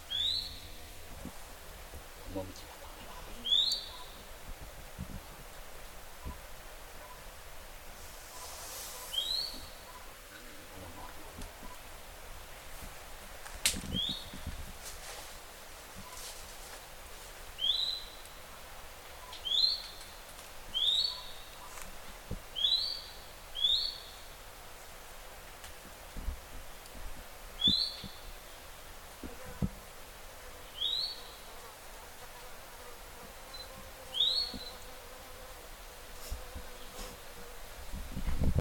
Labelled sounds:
Indochinese Green Magpie (Cissa hypoleuca)
- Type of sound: song